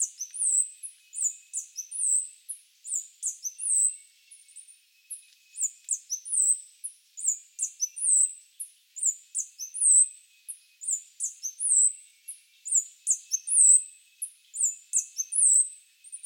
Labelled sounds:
Sierra Nevada Brushfinch (Arremon basilicus)
- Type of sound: song
- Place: Cuchilla San Lorenzo. Sierra Santa Marta, Colombia
- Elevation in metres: 2200
- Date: 2016-12-21 09:30